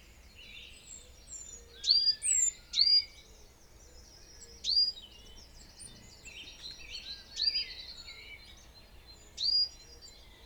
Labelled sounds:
Coal Tit (Periparus ater)
- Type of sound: call